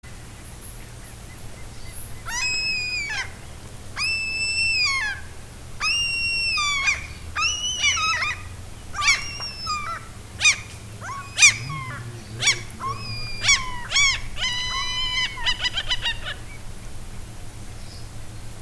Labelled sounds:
Common Gull (Larus canus)
- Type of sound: call
- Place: Dolgaja rechka, Russian Federation
- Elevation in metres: 60
- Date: 2015-06-24 20:30